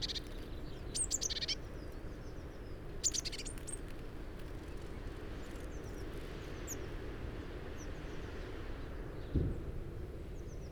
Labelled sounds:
Eurasian Blue Tit (Cyanistes caeruleus)
- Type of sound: call
- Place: Ryedale District (near Helperthorpe), North Yorkshire, England, United Kingdom
- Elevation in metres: 80
- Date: 2018-02-11 07:43